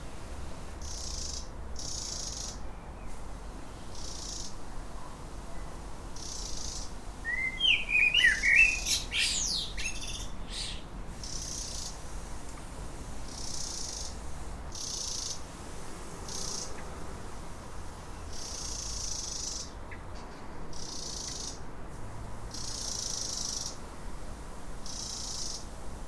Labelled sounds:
Eurasian Wren (Troglodytes troglodytes)
- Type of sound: alarm call
- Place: Bangor, North Down, Northern Ireland, United Kingdom
- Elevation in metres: 30
- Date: 2013-06-10 06:30
- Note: Wren calling among garden shrubbery. Typical of Wren, the bird is reacting to an event within its territory: in this case, my arrival on the edge of its habitat. Wren calls come in different levels of intensity but seem to consist, in a lot of cases, of the same core 'building block' base note: which is a hard, clicking 'tek' or equivalent. Sometimes the base element is, as here, run together in a fast series of clicks. The individual clicks may be so tightly spaced as to merge and form a trill. When that happens, it is impossible to count each click. However, looked at on a sonogram or WAV graph, it is easy to see what is going on. For example, on this recording, there are around 15 'clicks' in each 0.5 second. The overall effect is a low-pitched, fast composition whose individual shards of sound are uncountable. The same basic notes, when uttered at a slower rate in other 'alarm note' compositions, can be counted (such as XC190954 and XC190955). Then the likeness to a trill is lost. Instead, although the calling Wren still sounds irritated, its protests come across as short series of irate syllables